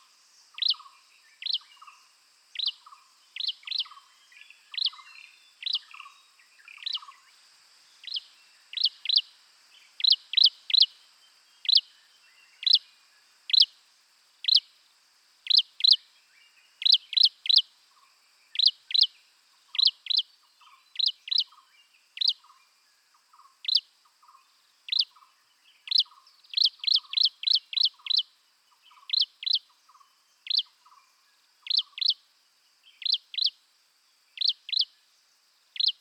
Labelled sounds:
Dark-necked Tailorbird (Orthotomus atrogularis)
- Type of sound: song